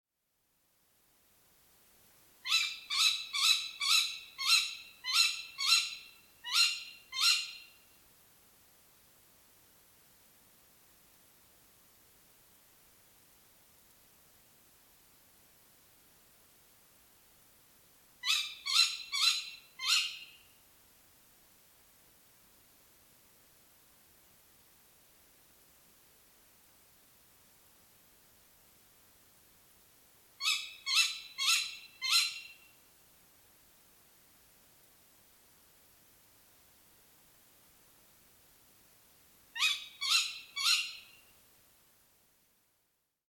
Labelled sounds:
Tawny Owl (Strix aluco)
- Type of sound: call
- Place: Gmina Dubeninki (near Czarnowo Średnie), gołdapski, Warmińsko-Mazurskie, Poland
- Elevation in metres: 190
- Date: 2021-06-19 00:00